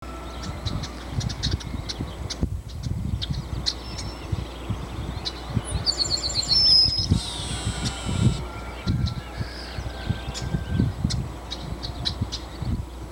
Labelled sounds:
Chestnut-capped Blackbird (Chrysomus ruficapillus)
- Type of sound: call, song
- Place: near Arroio Santa Bárbara - Pelotas, Rio Grande do Sul, Brazil
- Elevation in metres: 0
- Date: 2006-11-07 06:51